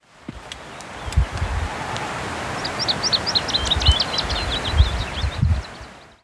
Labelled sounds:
Northern Waterthrush (Parkesia noveboracensis)
- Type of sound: song
- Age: adult
- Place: Nome-Kougarok Road, Nome, Alaska, United States
- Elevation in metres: 100
- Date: 2023-06-03 20:14
- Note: wet bushy area